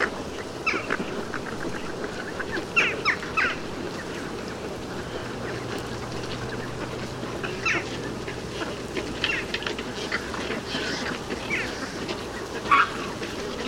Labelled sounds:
Western Cattle Egret (Bubulcus ibis)
- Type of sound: call